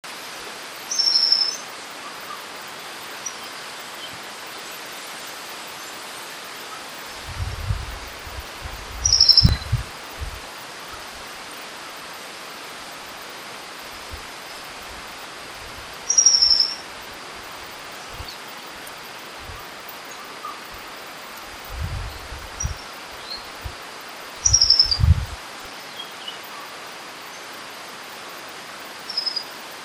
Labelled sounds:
Bay-ringed Tyrannulet (Phylloscartes sylviolus)
- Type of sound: song
- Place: PE Intervales, Ribeirao Grande, São Paulo, Brazil
- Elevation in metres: 950
- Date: 2018-09-12 9:58